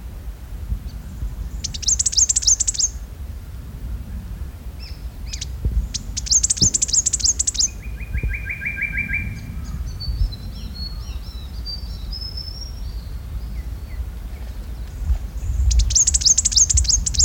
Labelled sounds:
Buff-rumped Thornbill (Acanthiza reguloides)